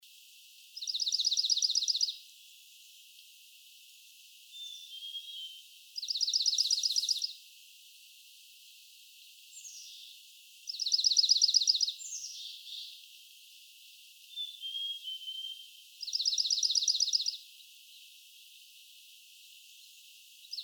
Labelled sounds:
Dark-eyed Junco (Junco hyemalis)
- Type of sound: song
- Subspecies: thurberi
- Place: Santa Ana River Valley, San Bernardino Mountains, United States
- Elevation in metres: 1400
- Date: 2006-05-04 09:00